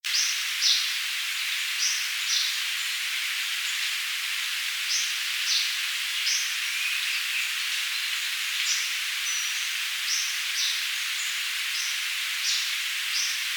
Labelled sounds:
White-tailed Crested Flycatcher (Elminia albonotata)
- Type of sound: song
- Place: Ndundulu, Udzungwa Mts, Iringa Region, Tanzania
- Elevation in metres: 1520
- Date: 1991-07-29 07:00